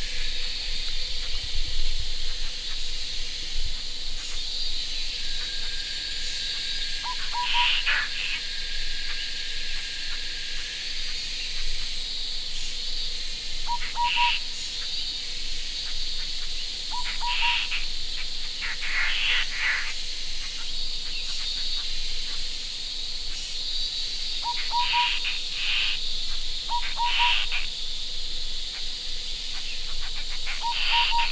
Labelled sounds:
Fluffy-backed Tit-Babbler (Macronus ptilosus)
- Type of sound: song